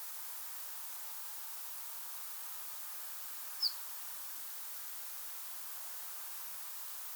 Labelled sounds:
Ortolan Bunting (Emberiza hortulana)
- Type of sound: flight call, nocturnal flight call
- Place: Arnhem, Arnhem, Gelderland, Netherlands
- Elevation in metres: 10
- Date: 2019-09-20 05:22